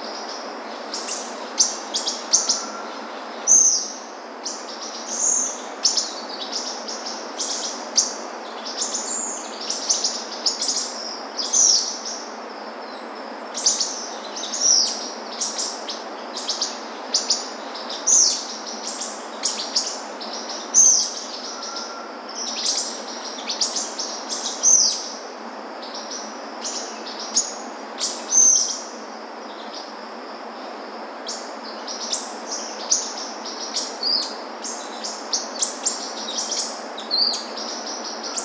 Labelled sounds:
Olive-green Tanager (Orthogonys chloricterus)